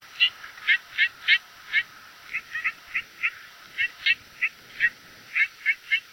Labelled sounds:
Trumpeter Finch (Bucanetes githagineus)
- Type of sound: call
- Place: Boumalne Dades, Ouarzazate Province, Souss-Massa-Draa, Morocco
- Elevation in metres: 1600
- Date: 2012-04-30 06:00